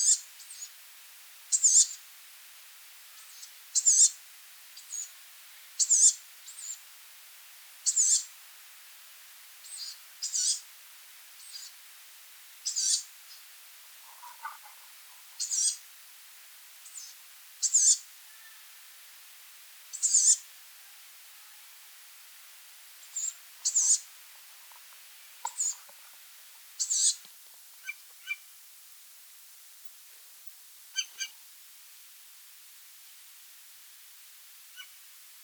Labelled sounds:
Tawny Owl (Strix aluco)